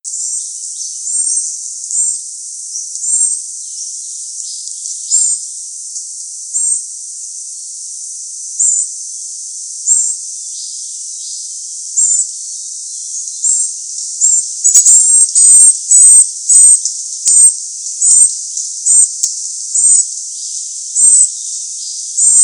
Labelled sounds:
Red-faced Crimsonwing (Cryptospiza reichenovii)
- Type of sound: begging call, call
- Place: Vikongwa camp and general area, Ndundulu, Udzungwa Mts, Tanzania
- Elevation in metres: 1385
- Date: 2018-11-03 12:58
- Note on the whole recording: Volume increase and aggressive high pass filter applied using Audacity. Two immature birds - possible young males - were possible feed by an adult (at ca. 0.14s and 0.40s)